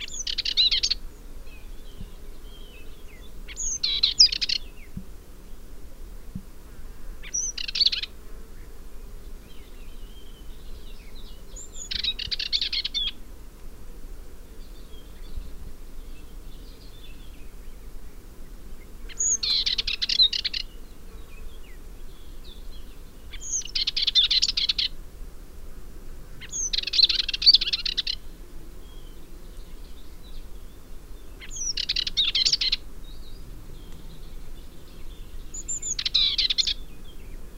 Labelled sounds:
Dartford Warbler (Curruca undata)
- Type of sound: song